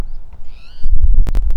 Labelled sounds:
Spotted Towhee (Pipilo maculatus)
- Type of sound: call
- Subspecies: arcticus
- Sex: male
- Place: 4 (near Mansfield), Red River Parish, Louisiana, United States
- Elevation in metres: 40
- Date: 2013-11-09 08:43
- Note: Ascending growl, as is typical of this ssp. Habitat sparser than where we usually find them (often with EATO) but comparable to areas elsewhere. During survey of RRNWR Bayou Pierre unit, Yates tract with Dr Jeff Trahan (who obtained pics) and Dr Rosemary Seidler